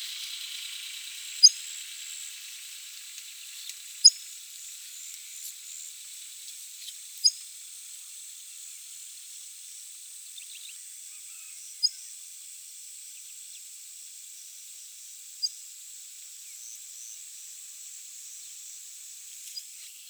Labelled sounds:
Bengal Florican (Houbaropsis bengalensis)
- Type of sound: flight call
- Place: Manas National Park, Assam, India
- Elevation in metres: 120
- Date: 2024-03-09 17:00